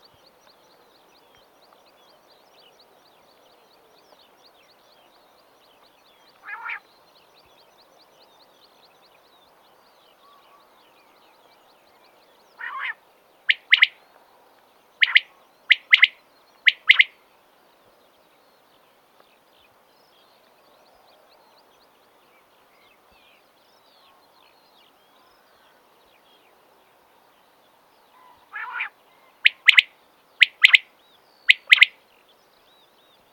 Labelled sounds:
Common Quail (Coturnix coturnix)
- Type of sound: song
- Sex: male
- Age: adult
- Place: Great Britain (near Crowland), Lincolnshire, England, United Kingdom
- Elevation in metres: 0
- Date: 2020-05-31 06:00